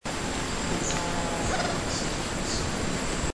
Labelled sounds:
Banded Cotinga (Cotinga maculata)
- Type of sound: call
- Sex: female
- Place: RPPN Estação Veracel, Porto Seguro, Bahia, Brazil
- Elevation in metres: 80
- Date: 2010-02-13 08:40